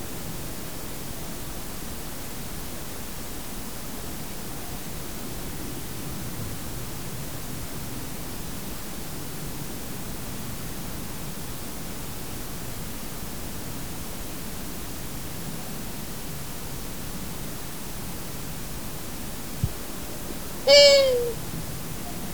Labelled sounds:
Long-eared Owl (Asio otus)
- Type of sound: call